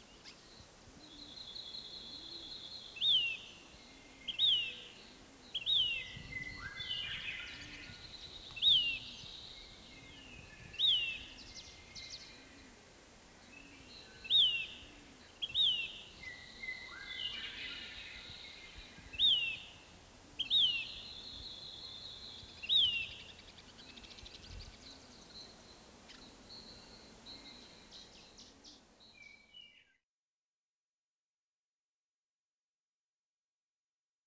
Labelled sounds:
Say's Phoebe (Sayornis saya)
- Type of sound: song